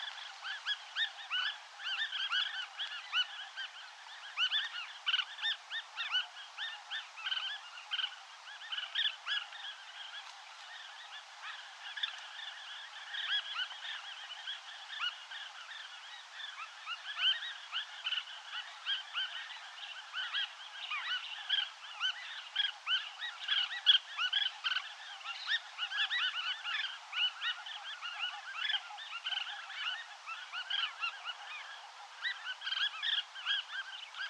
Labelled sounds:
Red-throated Bee-eater (Merops bulocki)
- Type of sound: call